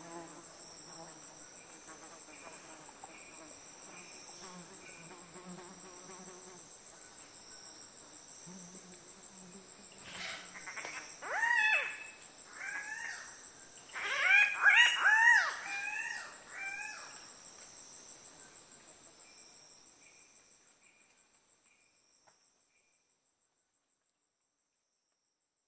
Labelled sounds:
Guianan Cock-of-the-rock (Rupicola rupicola)
- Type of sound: song